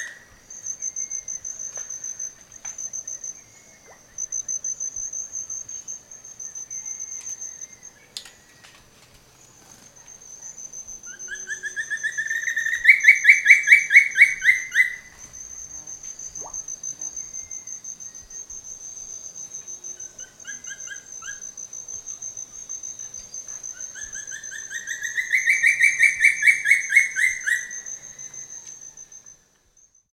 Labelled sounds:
Buff-throated Woodcreeper (Xiphorhynchus guttatus)